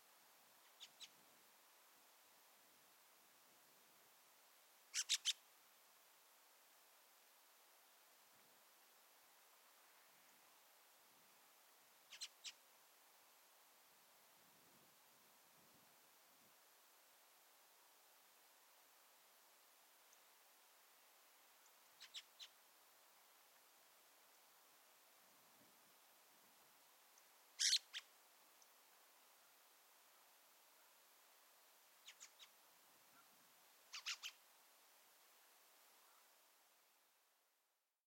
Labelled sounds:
Ring Ouzel (Turdus torquatus)
- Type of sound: call